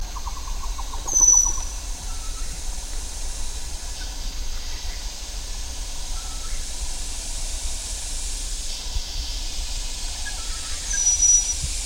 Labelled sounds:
Blue Whistling Thrush (Myophonus caeruleus)
- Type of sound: call
- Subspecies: caeruleus
- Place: Guangdong province, Nan Kun Shan, China
- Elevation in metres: 600
- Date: 2011-07-02